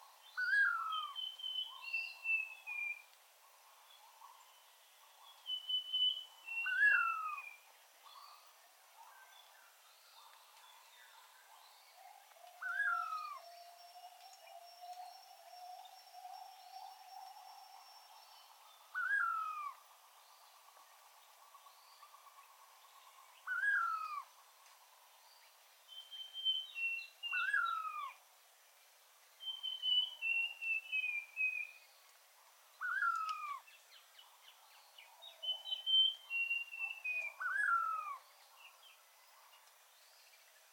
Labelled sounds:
Blue-headed Pitta (Hydrornis baudii)
- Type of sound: song
- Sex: male
- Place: SAFE project, Sabah, Borneo, Malaysia
- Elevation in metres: 312
- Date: 2019-08-23 06:46
- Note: Sound recorded in a Virgin Jungle Reserve